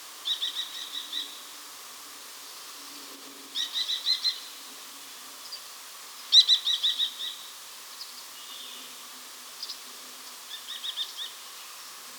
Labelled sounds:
Common Kestrel (Falco tinnunculus)
- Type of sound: flight call
- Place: Premià de Mar, Spain
- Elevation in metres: 0
- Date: 2021-11-14 07:30